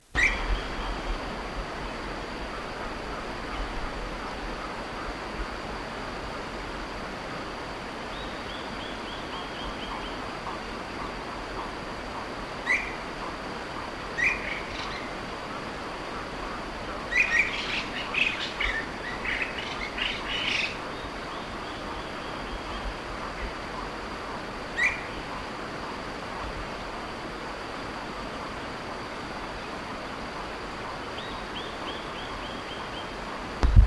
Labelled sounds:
Greater Necklaced Laughingthrush (Pterorhinus pectoralis)
- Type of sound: call
- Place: Tonkin; Fansipan Mts., near Sapa, O Qui Ho, Vietnam
- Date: 1997-10-19
- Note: Previously published on AVoCet as AV5158. Certainty: 100%. ID determined by: not specifically indicated; recordist normally sees birds recorded and indicates if any question. GPS: estimate from Google Earth